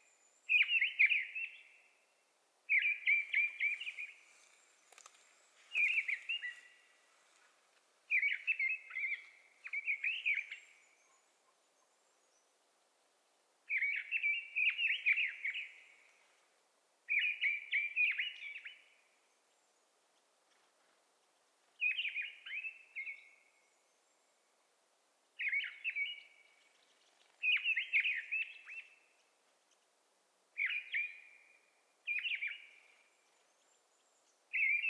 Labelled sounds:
Mistle Thrush (Turdus viscivorus)
- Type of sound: song